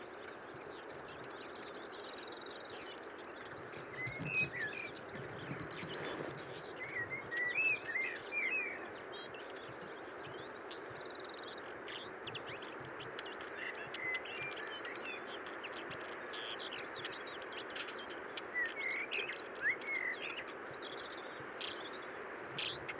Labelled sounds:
Northern Wheatear (Oenanthe oenanthe)